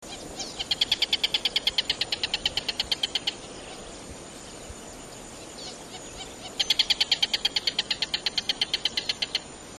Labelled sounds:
Wattled Jacana (Jacana jacana)
- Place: Near Salto do Pirai, Santa Catarina, Brazil
- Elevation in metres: 30
- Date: 2006-12-17 10:06